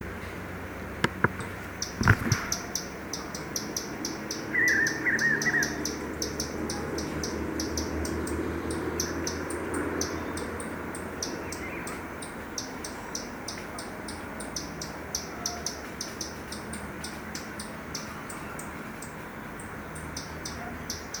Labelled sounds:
Caatinga Puffbird (Nystalus maculatus)
- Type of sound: call
- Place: Fortaleza, Fortaleza, Ceará, Brazil
- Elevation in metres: 20
- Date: 2012-01-24 10:40